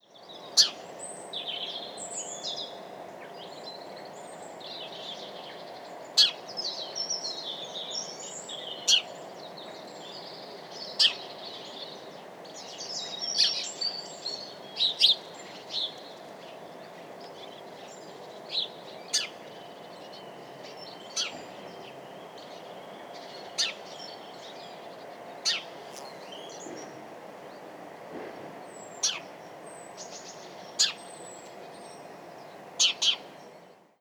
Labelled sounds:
House Sparrow (Passer domesticus)
- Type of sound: alarm call, call
- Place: Albi, Tarn, Occitanie, France
- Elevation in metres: 180
- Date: 2020-10-24 13:30
- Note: High-pass filtered (750HZ, 6dB)